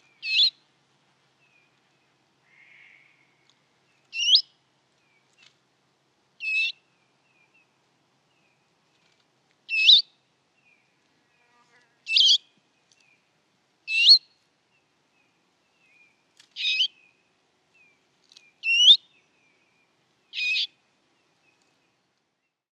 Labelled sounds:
Willow Warbler (Phylloscopus trochilus)
- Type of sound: call